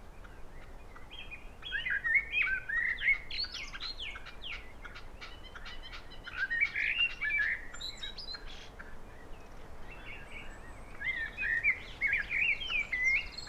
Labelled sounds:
Common Blackbird (Turdus merula)
- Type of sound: song